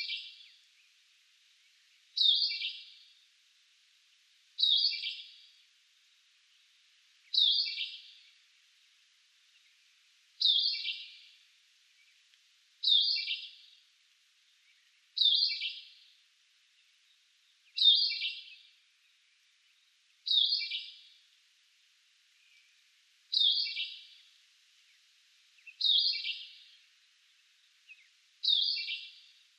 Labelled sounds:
Sulphur-bellied Flycatcher (Myiodynastes luteiventris)
- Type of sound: dawn song